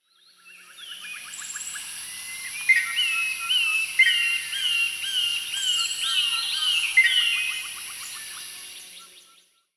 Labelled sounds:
Checker-throated Woodpecker (Chrysophlegma mentale)
- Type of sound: call
- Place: Taman Negara, Sungai Relau, Merapoh, Pahang, Malaysia
- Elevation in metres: 180
- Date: 2014-03-06 09:30